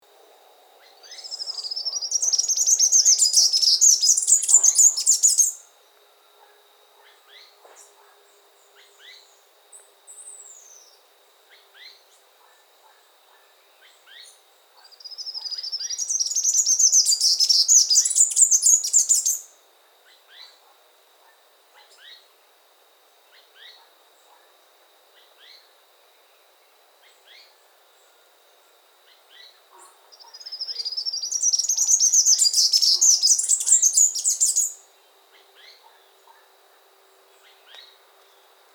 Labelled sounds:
Three-striped Warbler (Basileuterus tristriatus)
- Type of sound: song
- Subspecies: daedalus
- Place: El 18, Valle del Cauca, Colombia
- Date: 2008-07-17 07:20